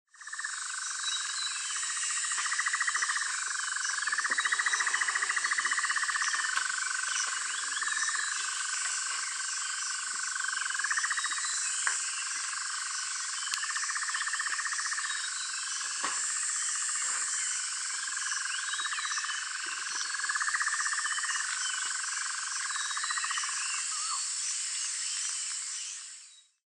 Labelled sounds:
Square-tailed Nightjar (Caprimulgus fossii)
- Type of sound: song
- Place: Mutulanganga area, Southern province, Zambia
- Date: 2017-12-06 04:45